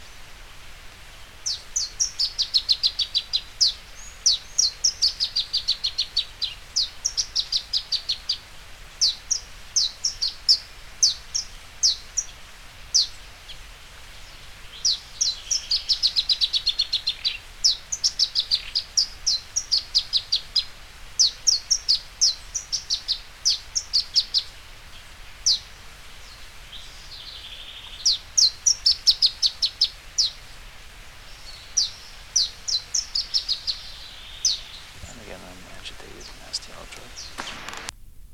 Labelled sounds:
Southern Yellowthroat (Geothlypis velata)
- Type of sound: song